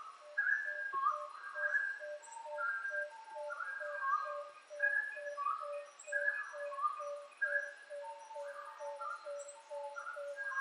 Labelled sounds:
Tawny-bellied Screech Owl (Megascops watsonii)
- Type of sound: song